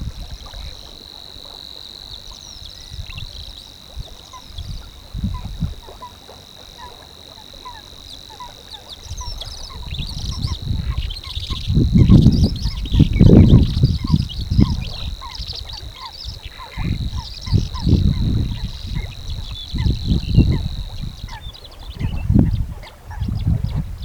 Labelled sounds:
Savi's Warbler (Locustella luscinioides)
- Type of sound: song